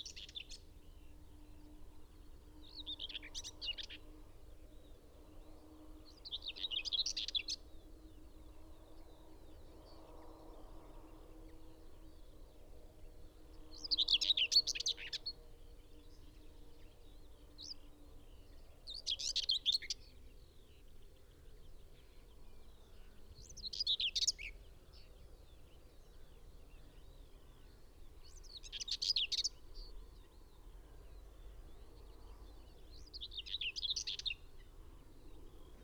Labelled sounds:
Common Whitethroat (Curruca communis)